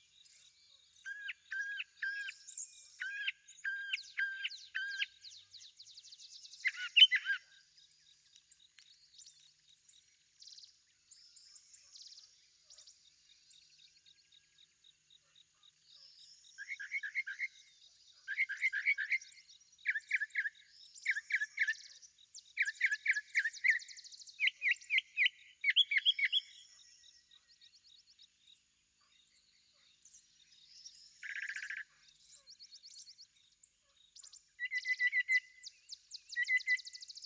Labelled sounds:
Northern Mockingbird (Mimus polyglottos)
- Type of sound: song